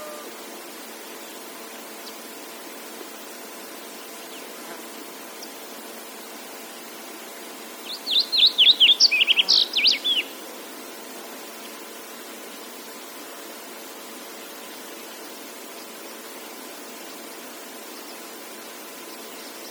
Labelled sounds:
Southern Yellowthroat (Geothlypis velata)
- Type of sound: song